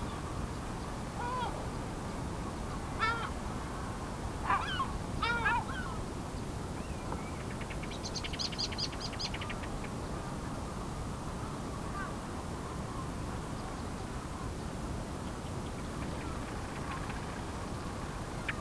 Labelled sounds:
European Herring Gull (Larus argentatus)